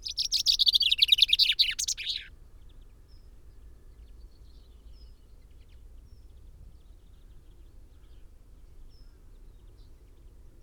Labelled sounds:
Common Chaffinch (Fringilla coelebs)
- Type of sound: song